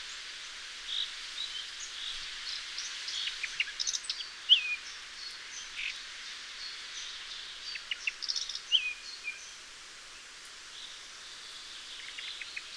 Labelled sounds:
Eurasian Blackcap (Sylvia atricapilla)